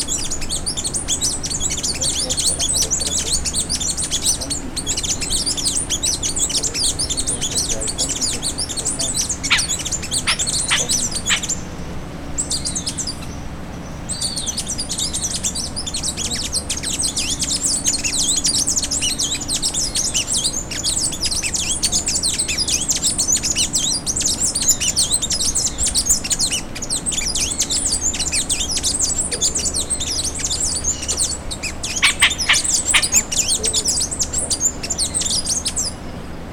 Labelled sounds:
Pearly-breasted Conebill (Conirostrum margaritae)
- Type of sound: song